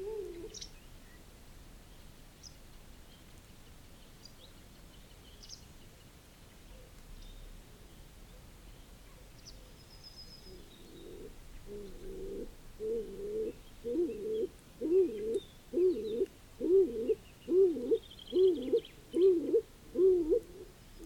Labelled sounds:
Stock Dove (Columba oenas)
- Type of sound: song